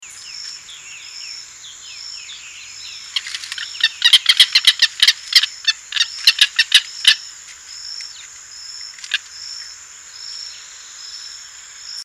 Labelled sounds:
Purple Gallinule (Porphyrio martinica)
- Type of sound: call
- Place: Pluto St, Paramaribo, Suriname
- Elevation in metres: 0
- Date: 2019-07-25 06:42